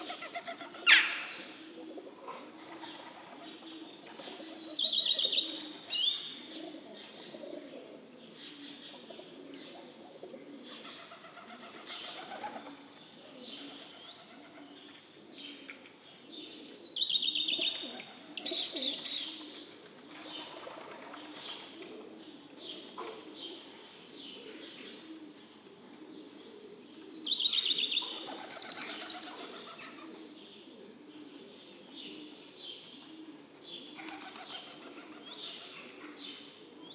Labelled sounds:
Common Redstart (Phoenicurus phoenicurus)